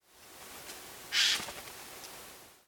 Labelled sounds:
Eurasian Jay (Garrulus glandarius)
- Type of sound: call
- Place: Genova, Città Metropolitana di Genova, Liguria, Italy
- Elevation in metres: 440
- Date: 2020-12-10 10:05